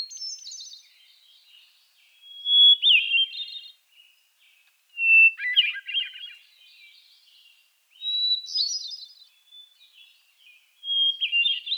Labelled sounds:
Hermit Thrush (Catharus guttatus)